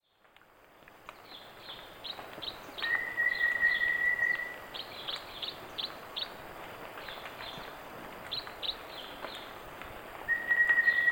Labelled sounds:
Rufous-fronted Babbler (Cyanoderma rufifrons)
- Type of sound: song
- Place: KM34.5 Ridge Fork, Doi Inthanon National Park, Thailand
- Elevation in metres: 1600
- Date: 2014-07-09 10:30